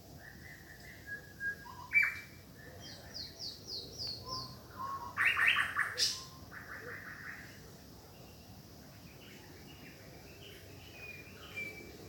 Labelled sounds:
Arafura Shrikethrush (Colluricincla megarhyncha)
- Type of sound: song